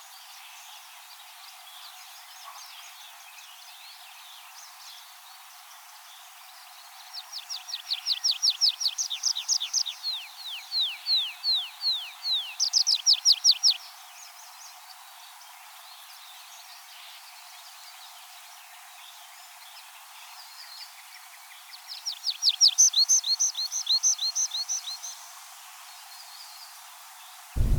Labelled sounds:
Tree Pipit (Anthus trivialis)
- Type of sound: song